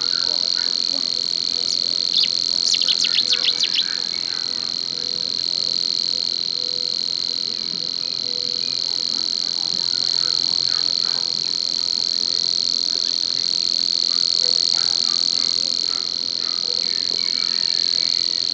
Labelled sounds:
Savi's Warbler (Locustella luscinioides)
- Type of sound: song